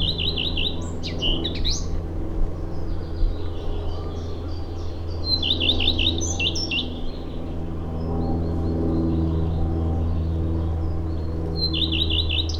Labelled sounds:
Common Redstart (Phoenicurus phoenicurus)
- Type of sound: song